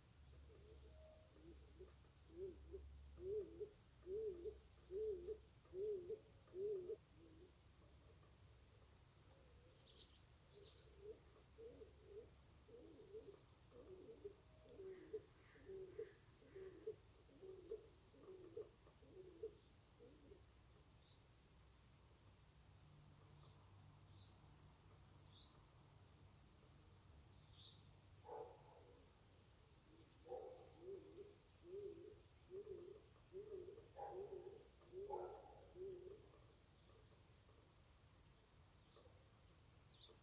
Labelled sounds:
Stock Dove (Columba oenas)
- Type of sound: song